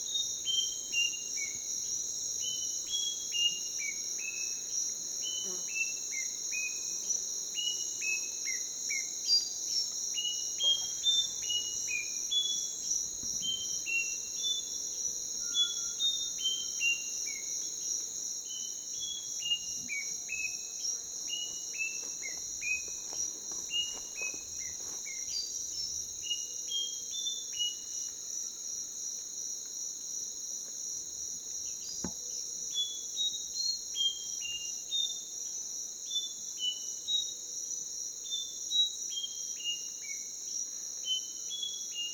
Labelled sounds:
Northern Nightingale-Wren (Microcerculus philomela)
- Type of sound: song